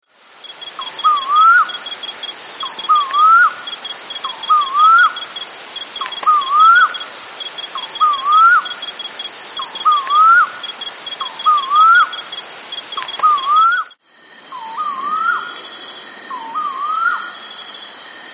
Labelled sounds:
Silky-tailed Nightjar (Antrostomus sericocaudatus)
- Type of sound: song
- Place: Intervales State Park. Sede de Pesquisa, Brazil
- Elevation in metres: 900
- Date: 2014-11-17 08:30
- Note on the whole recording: Two moments recorded